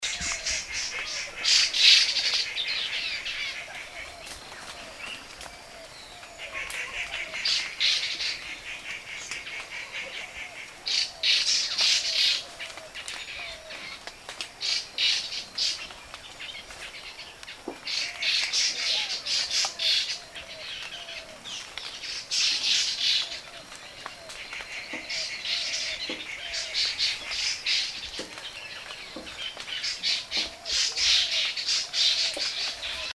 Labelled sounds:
Pin-striped Tit-Babbler (Mixornis gularis)
- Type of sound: call
- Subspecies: rubicapilla
- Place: Tea plantation, Golaghat, Assam, India
- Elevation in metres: 80
- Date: 2012-11-24 10:30